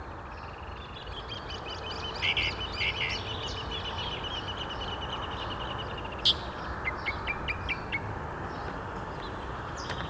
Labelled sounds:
Chalk-browed Mockingbird (Mimus saturninus)
- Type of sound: call, song
- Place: Rosario, Santa Fe, Argentina
- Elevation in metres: 30
- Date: 2021-08-29 08:00
- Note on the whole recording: Zona Urbana